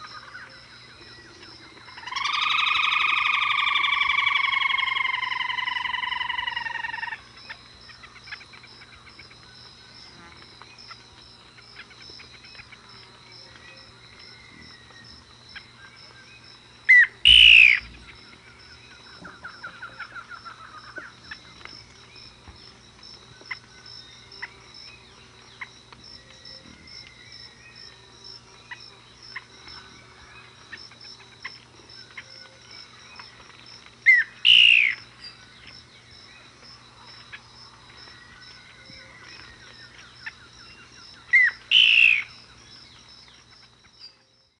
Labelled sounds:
Riparian Antbird (Cercomacroides fuscicauda)
- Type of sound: song